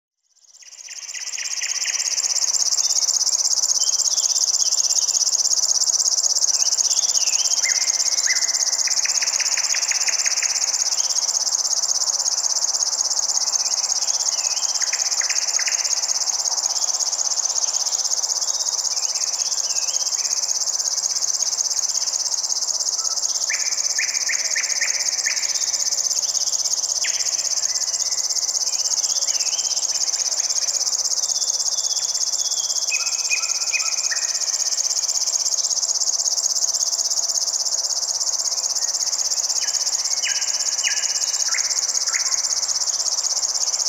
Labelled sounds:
River Warbler (Locustella fluviatilis)
- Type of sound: song
- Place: Kaitaa, Espoo, Uusimaa, Finland
- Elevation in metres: 10
- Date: 2014-06-04 23:00
- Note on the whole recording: Bird singing in low vegetation. Occasional changes in volume probably caused by bird turning their head while singing. Recorded with Sennheiser ME66/K6 & Olympus LS-11